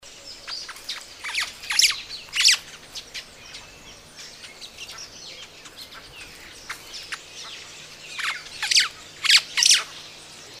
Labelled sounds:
White-browed Sparrow-Weaver (Plocepasser mahali)
- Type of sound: song
- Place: Lake Baringo Club, Lake Baringo, Kenya
- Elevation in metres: 1000
- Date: 2012-03-05 9:00